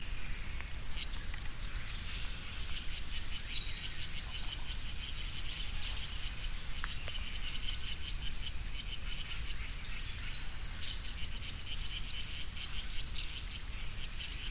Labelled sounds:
Yellow-browed Tody-Flycatcher (Todirostrum chrysocrotaphum)